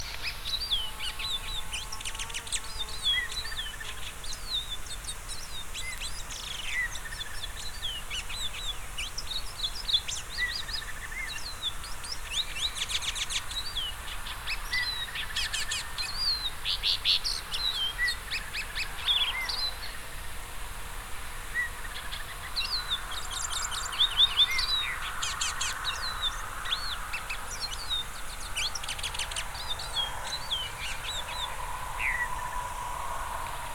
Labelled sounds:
Lesser Goldfinch (Spinus psaltria)
- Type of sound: song
- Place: Quibor - Sanare road, Lara, Venezuela
- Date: 2000-07-22 09:00
- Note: ID certainty 100%. (Archiv. tape 111 side A track 23 seq. A)